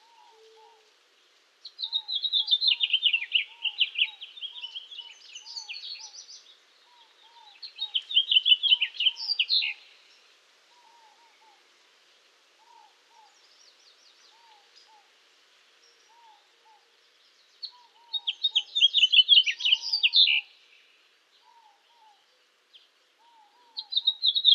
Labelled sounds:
House Finch (Haemorhous mexicanus)
- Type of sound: song